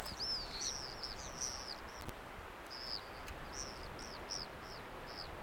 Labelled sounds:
Cape Verde Swift (Apus alexandri)
- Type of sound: song
- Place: Praia, Praia, Cape Verde
- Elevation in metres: 40
- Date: 2022-04-16 17:00